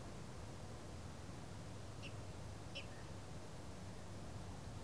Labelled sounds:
Water Rail (Rallus aquaticus)
- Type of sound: nocturnal flight call
- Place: Arrondissement de la Rochelle (near Saint-Xandre), Charente-Maritime, Nouvelle-Aquitaine, France
- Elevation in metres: 20
- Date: 2024-03-07 02:11